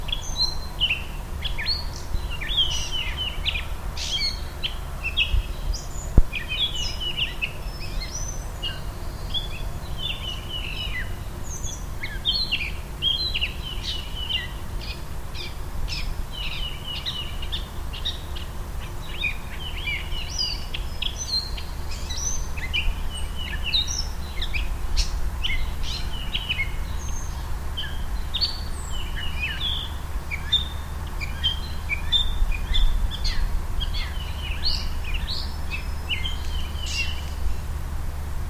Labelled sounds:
Grey Catbird (Dumetella carolinensis)
- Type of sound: song
- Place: Yard, Croton, New York, United States
- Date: 2015-05-10 07:30